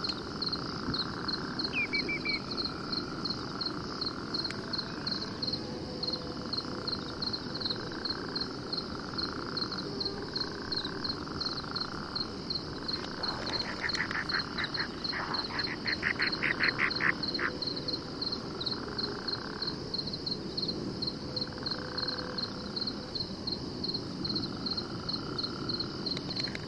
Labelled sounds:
Lichtenstein's Sandgrouse (Pterocles lichtensteinii)